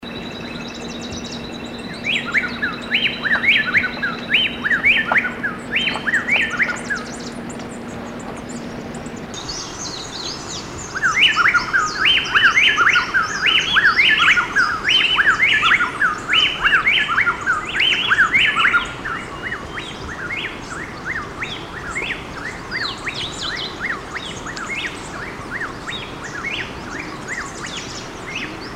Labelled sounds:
Plain-tailed Wren (Pheugopedius euophrys)
- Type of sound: song
- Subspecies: atriceps
- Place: AM Ecuador Zamora-Chinchipe: Quebrada Honda
- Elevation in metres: 2500
- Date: 1998-01-20